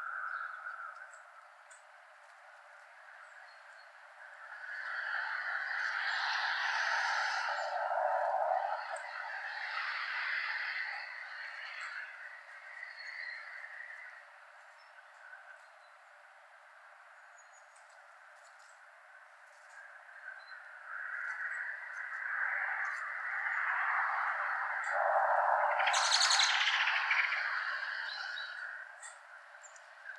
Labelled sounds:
Carrion Crow (Corvus corone)
- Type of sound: call